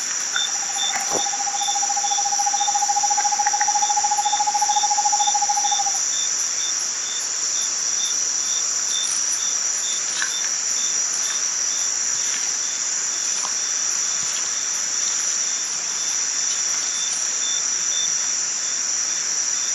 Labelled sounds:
Black-capped Screech Owl (Megascops atricapilla)
- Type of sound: song